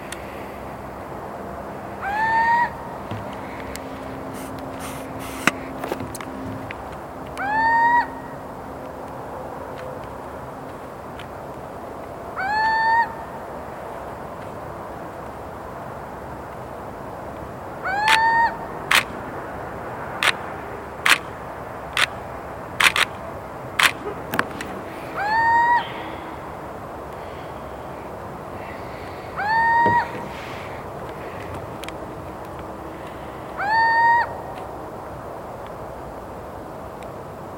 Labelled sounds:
Little Owl (Athene noctua)
- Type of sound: call